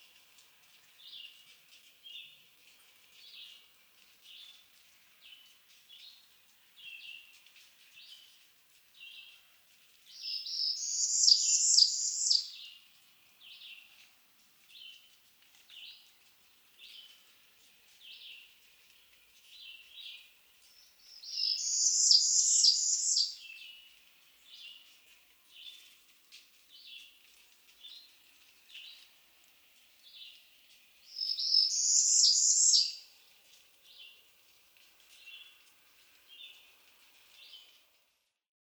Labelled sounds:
Northern Parula (Setophaga americana)
- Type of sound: song